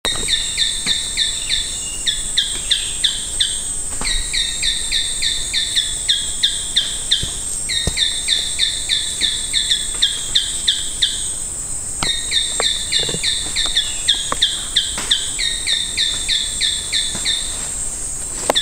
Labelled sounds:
Western Woodhaunter (Automolus virgatus)
- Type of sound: call, song
- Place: Rio Silanche, Pedro Vicente Maldonado, Pichincha, Ecuador
- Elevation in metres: 348
- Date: 2006-12-24 10:45